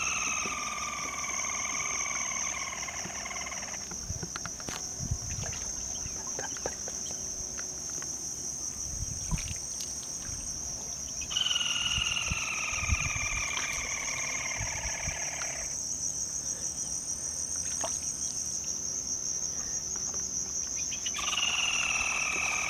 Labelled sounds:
Ruddy Crake (Laterallus ruber)
- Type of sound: song
- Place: El Transito, San Miguel, El Salvador
- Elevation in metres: 30
- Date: 2019-02-03 07:30
- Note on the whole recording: Dos individuos, ocultos en medio de vegetación de la laguna. Solo se pudo observar uno moviéndose entre las hojas. Nunca se expuso a la vista completamente